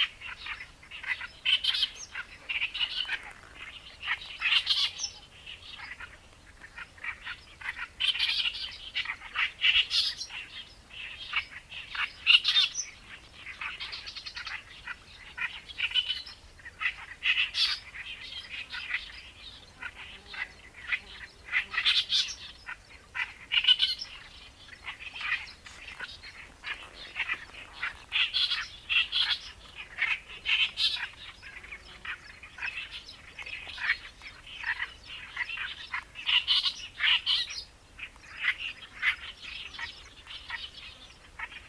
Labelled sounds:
Clamorous Reed Warbler (Acrocephalus stentoreus)
- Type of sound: song